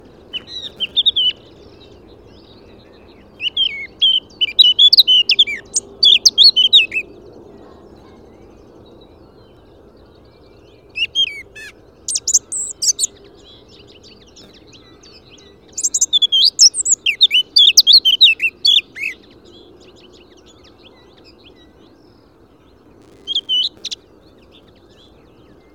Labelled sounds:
Eurasian Blackcap (Sylvia atricapilla)
- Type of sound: song
- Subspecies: atricapilla
- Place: Lexmond, Vijfheerenlanden, Utrecht, Netherlands
- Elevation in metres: 0
- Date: 2022-04-17 08:30